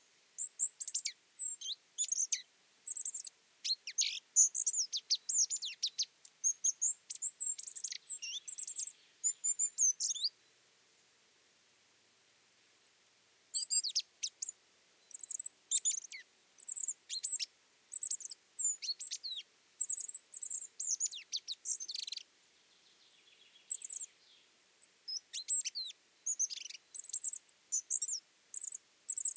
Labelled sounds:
Goldcrest (Regulus regulus)